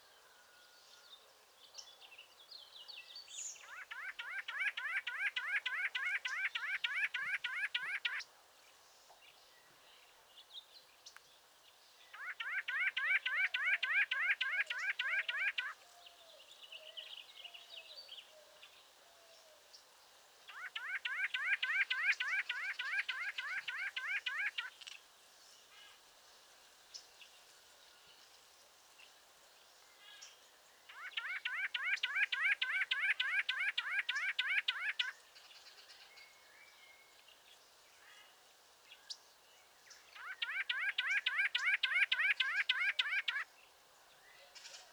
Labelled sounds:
Boucard's Wren (Campylorhynchus jocosus)
- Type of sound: song